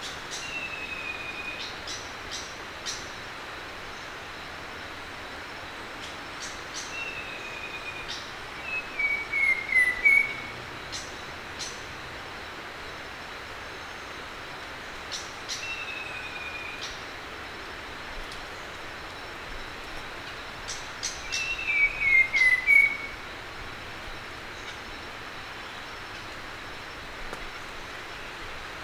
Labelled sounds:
Red-crowned Ant Tanager (Habia rubica)